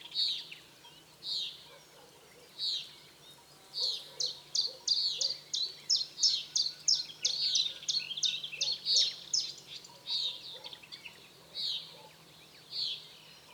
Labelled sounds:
Common Chiffchaff (Phylloscopus collybita)
- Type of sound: song